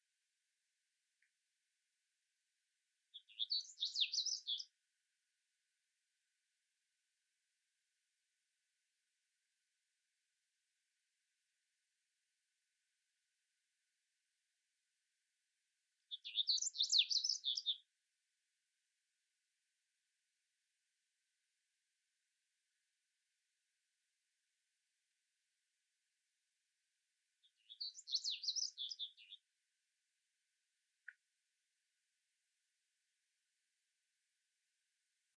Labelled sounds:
Striolated Bunting (Emberiza striolata)
- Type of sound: song